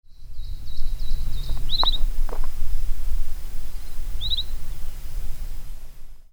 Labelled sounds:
Cape Canary (Serinus canicollis)
- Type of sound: flight call
- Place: Crystal Springs Mountain Resort, Pilgrim's Rest, Mpumalanga, South Africa
- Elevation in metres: 1600
- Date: 2015-11-10 06:30
- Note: A bird flying overhead at about 30 m up. The piping at the beginning of the recording is a Wailing Cisticola